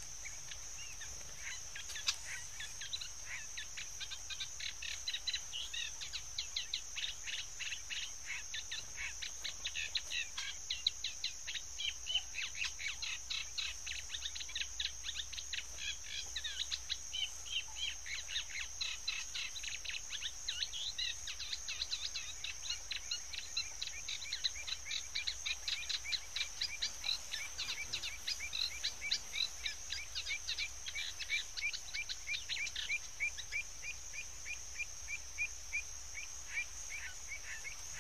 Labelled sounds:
Eurasian Reed Warbler (Acrocephalus scirpaceus)